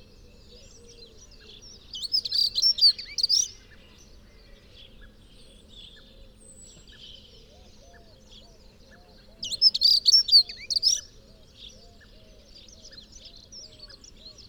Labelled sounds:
Dunnock (Prunella modularis)
- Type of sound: song